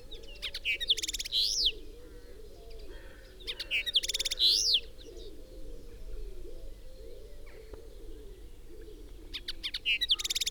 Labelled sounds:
Common Linnet (Linaria cannabina)
- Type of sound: song